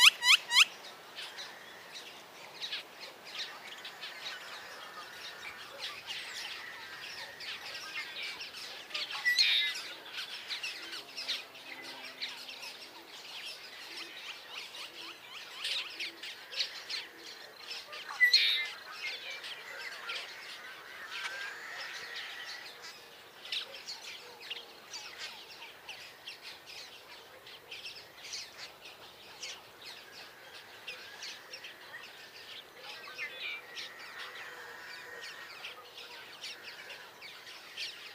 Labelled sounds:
Great-tailed Grackle (Quiscalus mexicanus)